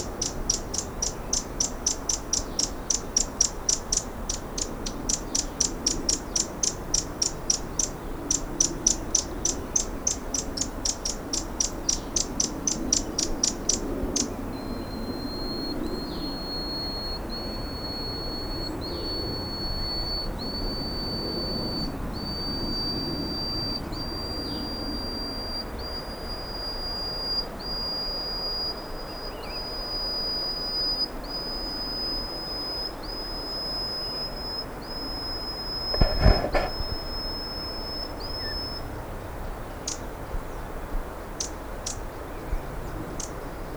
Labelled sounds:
Yellow-bellied Bush Warbler (Horornis acanthizoides)
- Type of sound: song
- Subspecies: concolor
- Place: Dasyueshan road, Heping District, Taiwan
- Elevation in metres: 1500
- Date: 2015-03-30 18:00